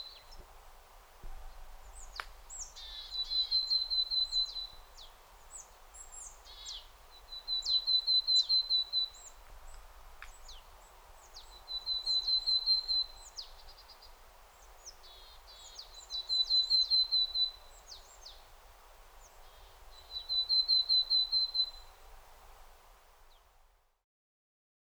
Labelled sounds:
Willow Tit (Poecile montanus)
- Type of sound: song